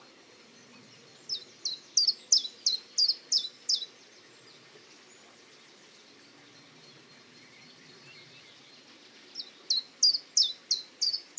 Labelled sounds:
Common Chiffchaff (Phylloscopus collybita)
- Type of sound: song
- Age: adult
- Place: Arrondissement de Vannes (near Peillac), Morbihan, Brittany, La Garlaie du Plessis, France
- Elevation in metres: 10
- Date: 2024-03-31 08:21